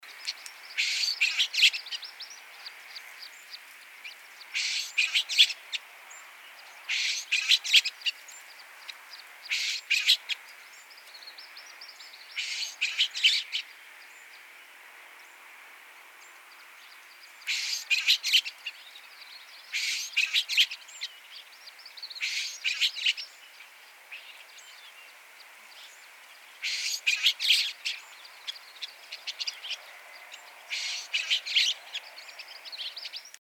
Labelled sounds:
Cape Sugarbird (Promerops cafer)
- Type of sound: song
- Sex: male
- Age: adult
- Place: St Lowry's Pass, Western Cape, South Africa
- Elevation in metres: 500
- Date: 2019-10-19 09:30